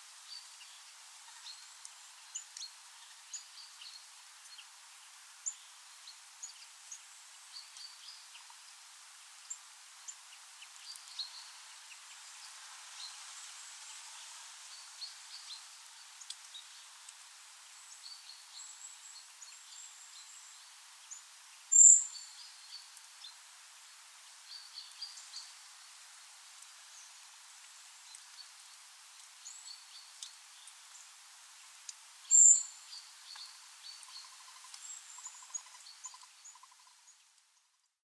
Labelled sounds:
Eurasian Treecreeper (Certhia familiaris)
- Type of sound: call